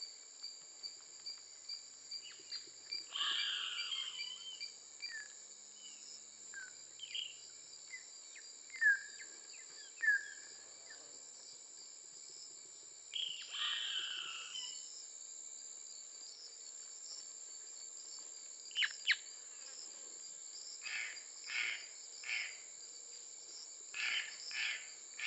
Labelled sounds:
Roadside Hawk (Rupornis magnirostris)
- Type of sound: call